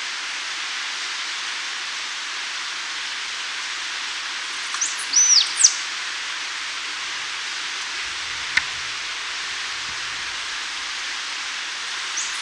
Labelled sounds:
Bananaquit (Coereba flaveola)
- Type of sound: song